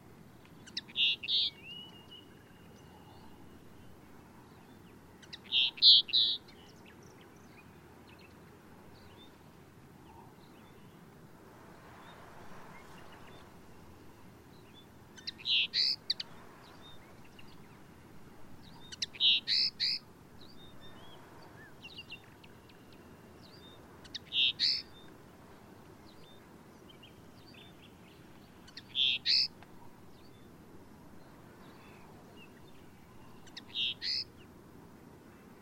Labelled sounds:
Common Linnet (Linaria cannabina)